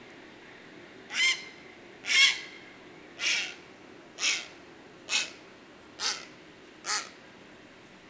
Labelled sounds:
Grey Heron (Ardea cinerea)
- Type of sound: nocturnal flight call
- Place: Saint-Vincent-sur-Jard, Vendée, Pays de la Loire, France
- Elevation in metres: 10
- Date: 2020-07-14 03:15
- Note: SM4 High pass filter 220 Hz Pre-Amp 26 dB Gain 16 dB